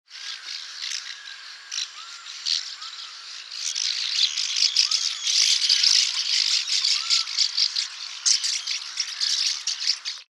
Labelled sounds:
Streak-throated Swallow (Petrochelidon fluvicola)
- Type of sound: call
- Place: Ranganathittu Bird Sanctuary, Mysore, Mandya County, Karnataka, India
- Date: 2017-04-19 18:00
- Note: Calls near a small breeding colony